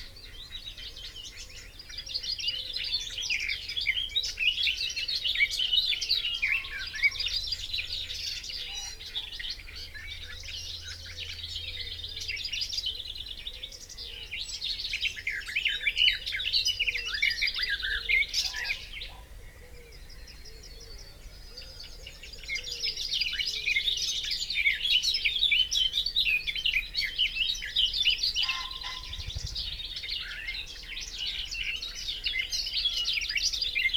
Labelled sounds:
Garden Warbler (Sylvia borin)
- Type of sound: song